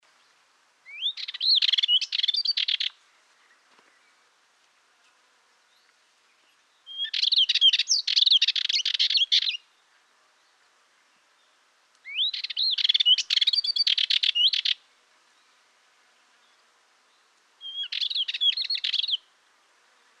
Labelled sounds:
Dartford Warbler (Curruca undata)
- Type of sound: song
- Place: São Lourenço, Setúbal, Setúbal, Portugal
- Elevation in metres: 320
- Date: 2018-05-02 17:00